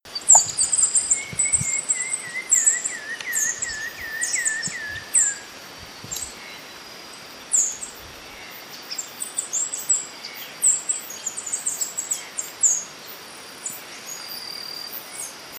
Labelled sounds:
Brassy-breasted Tanager (Tangara desmaresti)
- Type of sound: song
- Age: adult
- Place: Serra da Bocaina, São José do Barreiro, São Paulo, Brazil
- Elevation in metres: 1300
- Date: 2021-09-24 17:42